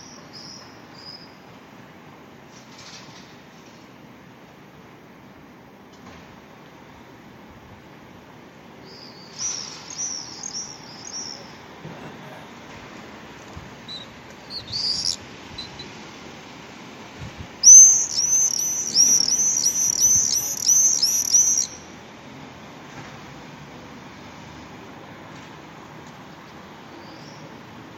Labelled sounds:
Common Swift (Apus apus)
- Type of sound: duet